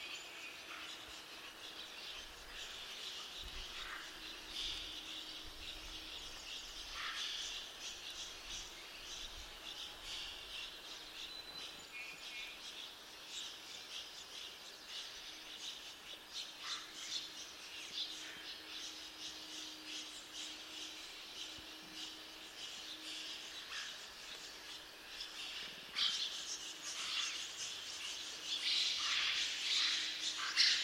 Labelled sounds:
American Cliff Swallow (Petrochelidon pyrrhonota)